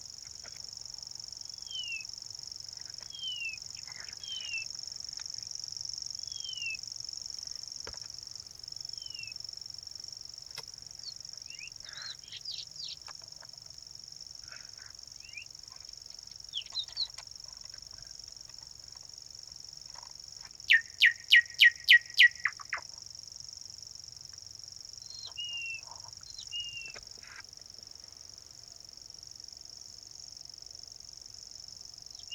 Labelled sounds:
Thrush Nightingale (Luscinia luscinia)
- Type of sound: song